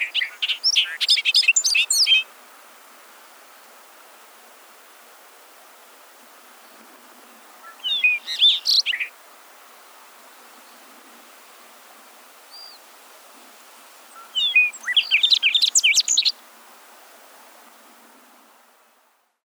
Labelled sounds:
Bobolink (Dolichonyx oryzivorus)
- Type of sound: song